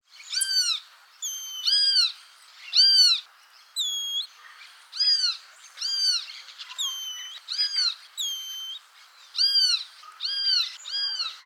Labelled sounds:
Great Kiskadee (Pitangus sulphuratus)
- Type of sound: subsong
- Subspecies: caucensis
- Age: adult
- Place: Universidad del Tolima, Ibagué, Tolima, Colombia
- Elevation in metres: 1200
- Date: 2019-10-20 10:00
- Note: Archivo filtrado y intervalos acortados